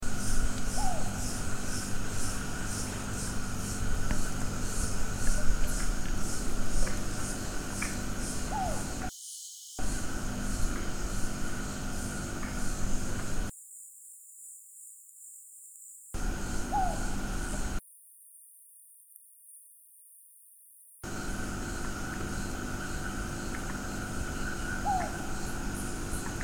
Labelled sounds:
Collared Scops Owl (Otus lettia)
- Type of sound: call
- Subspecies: erythrocampe
- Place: Tiantong Forest Park, Ningbo Shi, Zhejiang Sheng, China
- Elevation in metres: 150
- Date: 2011-07-25 02:00